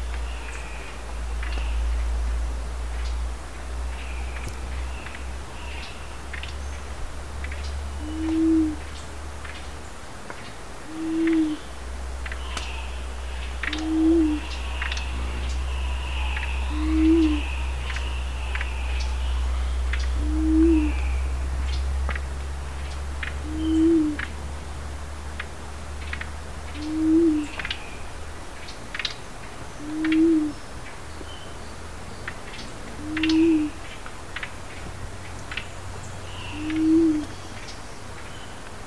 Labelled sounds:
White-throated Quail-Dove (Zentrygon frenata)
- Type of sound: song